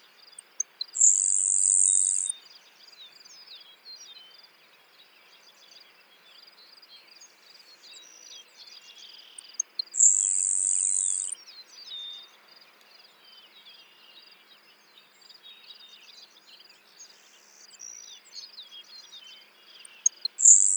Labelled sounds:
Grasshopper Sparrow (Ammodramus savannarum)
- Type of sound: song